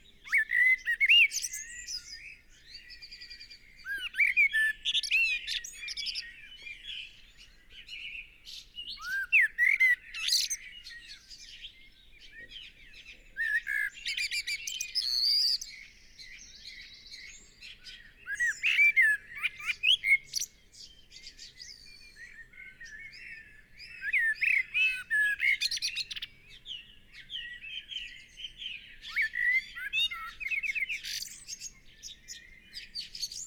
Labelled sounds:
Common Blackbird (Turdus merula)
- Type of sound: song